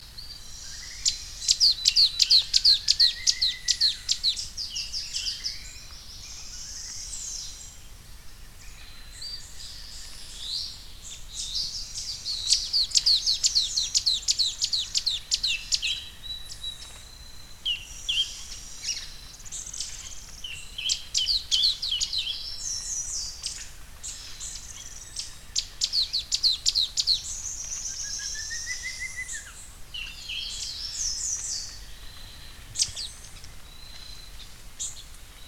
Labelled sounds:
Streak-capped Antwren (Terenura maculata)
- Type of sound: call
- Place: Intervales National Park, Sao Paulo, Brazil
- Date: 2004-08-05 10:15
- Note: ID certainty 100%. (Archiv. tape 331 side A track 20 seq. A)